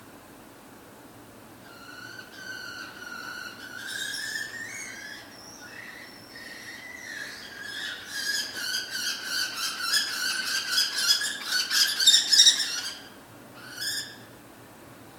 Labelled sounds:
Common Kestrel (Falco tinnunculus)
- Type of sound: call
- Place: Córdoba, Córdoba, Andalucía, Spain
- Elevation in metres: 130
- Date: 2022-04-08